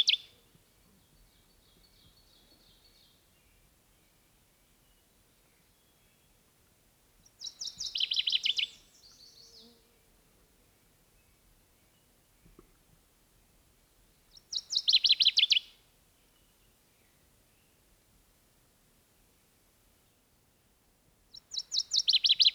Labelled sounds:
Northern Waterthrush (Parkesia noveboracensis)
- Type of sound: song